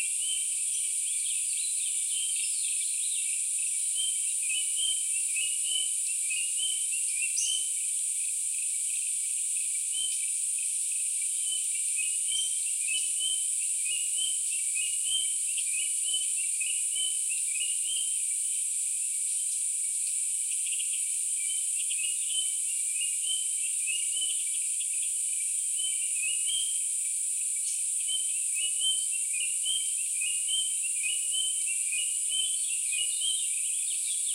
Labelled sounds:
White-starred Robin (Pogonocichla stellata)
- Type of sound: call